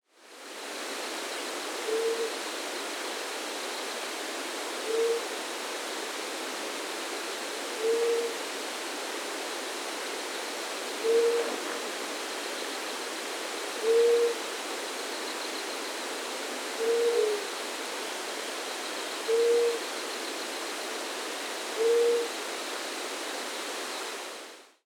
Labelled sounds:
Little Buttonquail (Turnix velox)
- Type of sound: song
- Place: Paroo Darling National Park, New South Wales, Australia
- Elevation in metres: 120
- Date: 2020-08-27 22:00